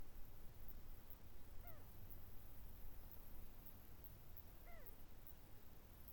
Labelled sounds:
Pin-tailed Sandgrouse (Pterocles alchata)
- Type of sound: flight call
- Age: adult
- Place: Campo de Belchite (near Belchite), Zaragoza, Aragón, Spain
- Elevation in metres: 260
- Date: 2022-06-17 08:30